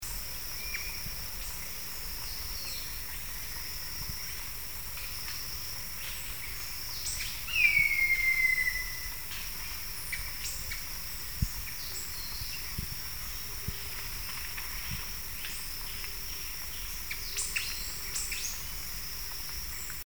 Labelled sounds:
Slate-colored Hawk (Buteogallus schistaceus)
- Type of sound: call
- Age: adult
- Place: Caracaraí, Roraima, Brazil
- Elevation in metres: 50
- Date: 2022-01-11 07:16